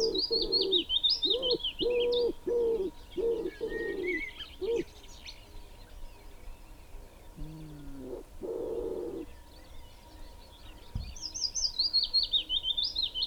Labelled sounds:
Willow Warbler (Phylloscopus trochilus)
- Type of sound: song